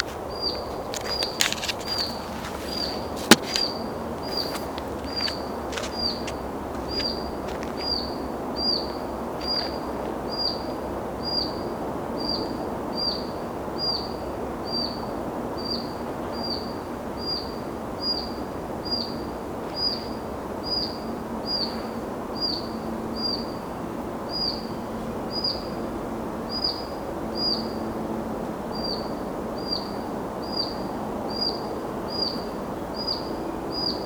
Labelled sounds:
Collared Flycatcher (Ficedula albicollis)
- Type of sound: alarm call